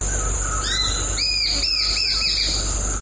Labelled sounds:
Besra (Accipiter virgatus)
- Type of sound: call
- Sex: female
- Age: adult
- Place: Kalawana (near Kodippili Kanda), Ratnapura, Sabaragamuwa Province, Sri Lanka
- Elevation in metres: 240
- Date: 2020-04-01 12:00